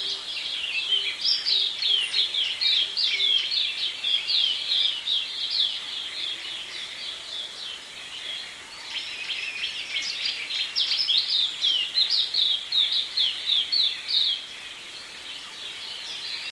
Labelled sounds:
Cape White-eye (Zosterops virens)
- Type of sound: call